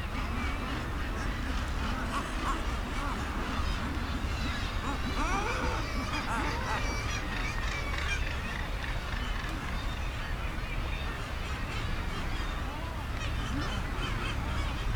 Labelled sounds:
Common Murre (Uria aalge)
- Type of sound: call